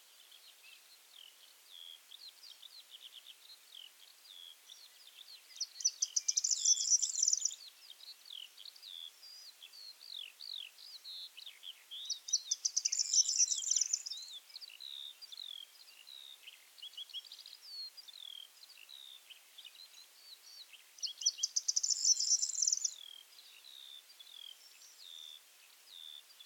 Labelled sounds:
Corn Bunting (Emberiza calandra)
- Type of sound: song